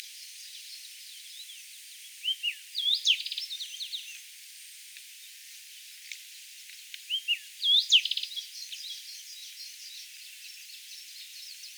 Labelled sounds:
Happy Wren (Pheugopedius felix)
- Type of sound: song
- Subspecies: sonorae
- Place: Topolobampo, Ahome, Sinaloa, Mexico
- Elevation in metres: 40
- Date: 2020-07-02 07:00